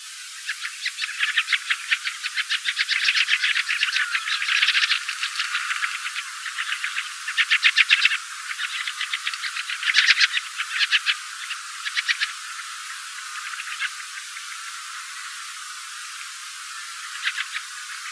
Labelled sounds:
Fieldfare (Turdus pilaris)
- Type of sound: flight call
- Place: Malzéville, Meurthe-et-Moselle, Grand Est, France
- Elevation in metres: 380
- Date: 2017-01-15 09:00